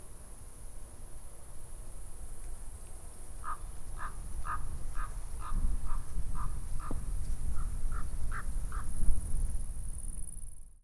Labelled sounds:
Northern Raven (Corvus corax)
- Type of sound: call
- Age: adult
- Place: Arrondissement de Saint-Gaudens (near Aspet), Haute-Garonne, Occitanie, France
- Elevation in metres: 600
- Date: 2023-07-27 16:30